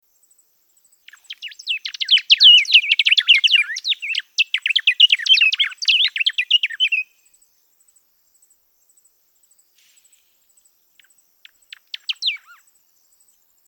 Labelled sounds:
Moustached Grass Warbler (Melocichla mentalis)
- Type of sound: song
- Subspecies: amauroura
- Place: Gibe Gorge, Ethiopia
- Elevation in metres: 1600
- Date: 2015-01-11 17:30
- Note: song from a trio of birds moving in a large clump of dense brush in an open agricultural area, in response to playback